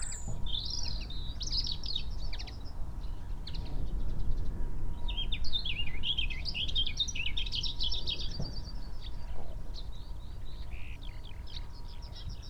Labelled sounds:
European Robin (Erithacus rubecula)
- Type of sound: song